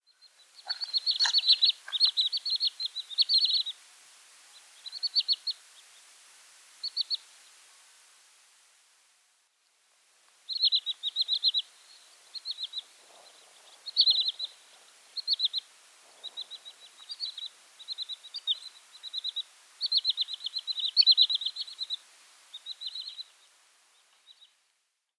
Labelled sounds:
Wood Sandpiper (Tringa glareola)
- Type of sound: flight call
- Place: Isola della Scala, Verona, Veneto, Italy
- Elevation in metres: 30
- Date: 2017-04-25 12:30